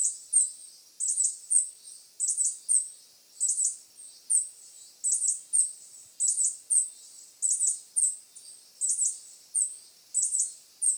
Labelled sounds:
Great-billed Hermit (Phaethornis malaris)
- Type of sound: song